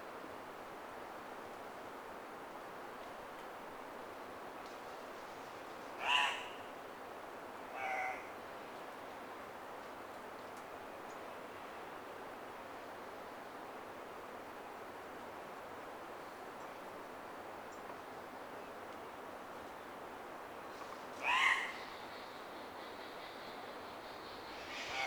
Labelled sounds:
Andean Cock-of-the-rock (Rupicola peruvianus)
- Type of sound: song